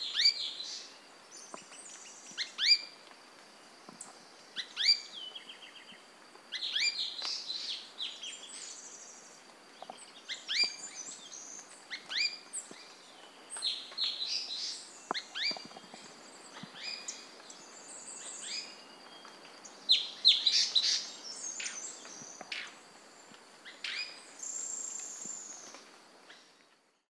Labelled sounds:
Azara's Spinetail (Synallaxis azarae)
- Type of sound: song